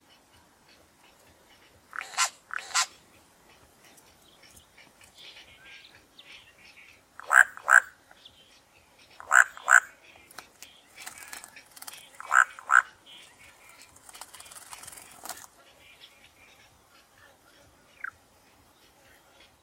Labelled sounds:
Bokmakierie (Telophorus zeylonus)
- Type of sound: song
- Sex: female, male
- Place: Breede River DC, Cape Winelands, Western Cape, South Africa
- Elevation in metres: 440
- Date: 2017-07-22 15:08
- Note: Female soliciting with wing-fluttering/begging posture, and calls hleetik hleetik. Male answers wokwok and continues calling while mating takes place (wing-fluttering of mating can be heard). tiny departure call of female churr can be heard at end